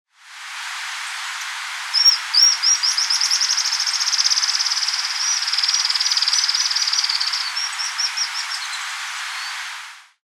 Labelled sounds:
White-browed Spinetail (Hellmayrea gularis)
- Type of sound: song
- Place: Bosque Paja Blanca, Chota, Cajamarca, Peru
- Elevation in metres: 2900
- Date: 2008-08-06 06:44
- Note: I am assuming that this is White-browed Spinetail Hellmayrea gularis. Correct?